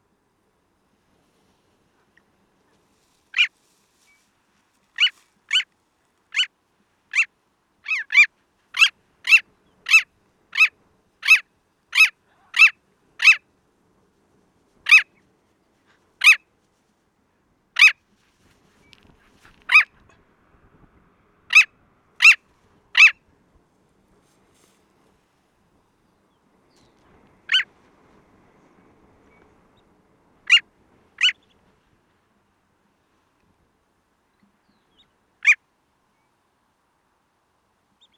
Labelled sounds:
Long-tailed Jaeger (Stercorarius longicaudus)
- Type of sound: call